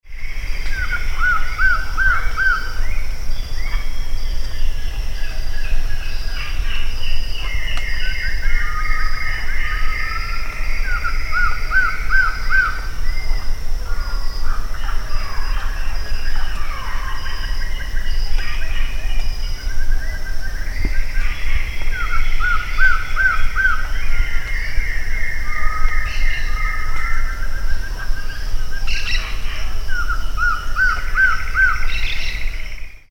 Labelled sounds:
Collared Trogon (Trogon collaris)
- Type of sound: song
- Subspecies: collaris
- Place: ARCC, Madre de Dios, Peru
- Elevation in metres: 150
- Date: 2009-08-01 06:30